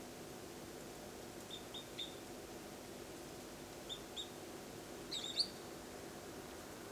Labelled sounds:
Green Sandpiper (Tringa ochropus)
- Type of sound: call, flight call, nocturnal flight call
- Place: Wijk bij Duurstede, Utrecht, Netherlands
- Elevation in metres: 4
- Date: 2021-08-12 2:03